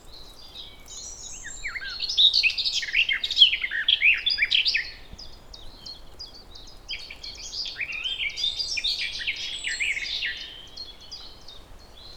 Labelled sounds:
Garden Warbler (Sylvia borin)
- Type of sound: song
- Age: adult
- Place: Arrondissement de Châtellerault (near Chalais), Vienne, Nouvelle-Aquitaine, France
- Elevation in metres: 60
- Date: 2023-06-05 15:30